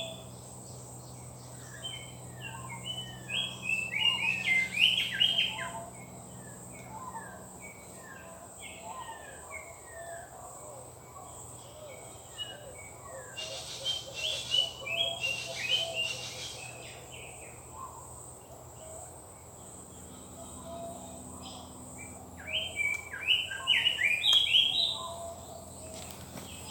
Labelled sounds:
Grey Whistler (Pachycephala simplex)
- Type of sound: song